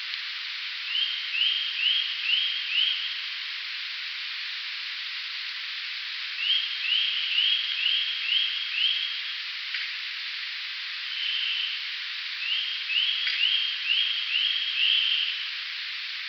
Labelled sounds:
Eurasian Nuthatch (Sitta europaea)
- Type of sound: call